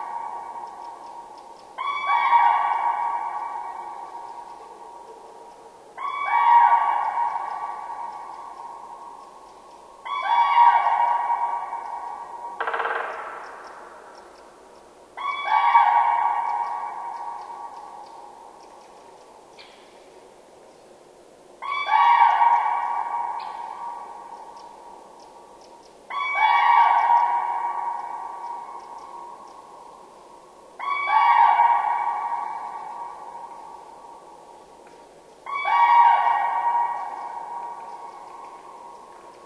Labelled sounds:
Common Crane (Grus grus)